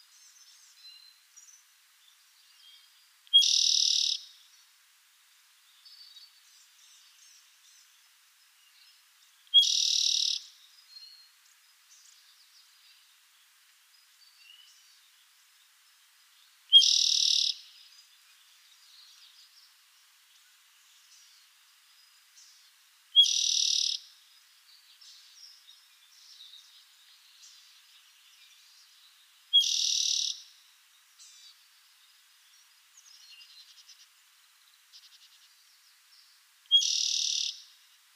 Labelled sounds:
Spotted Towhee (Pipilo maculatus)
- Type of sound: song